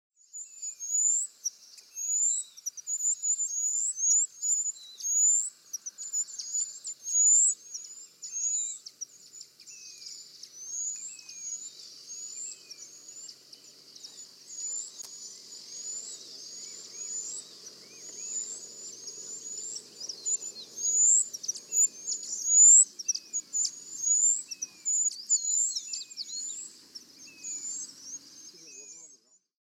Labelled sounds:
Small Minivet (Pericrocotus cinnamomeus)
- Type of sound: song
- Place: Mysore-Ooty Rooad, The Nilgiris County, Tamil Nadu, India
- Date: 2017-04-18 8:15